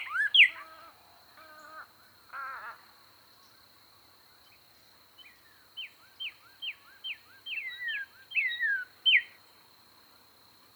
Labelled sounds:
Northern Cardinal (Cardinalis cardinalis)